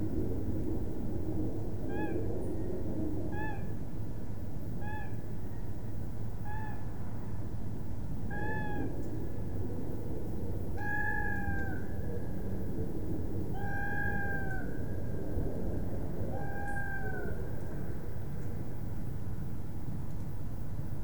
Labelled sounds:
Great Grebe (Podiceps major)
- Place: Estancilla, Valdivia, Chile
- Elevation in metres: 10
- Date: 2024-01-23 00:00